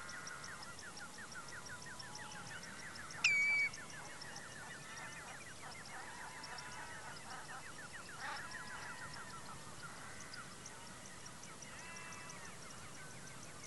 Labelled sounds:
Common Redshank (Tringa totanus)
- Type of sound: call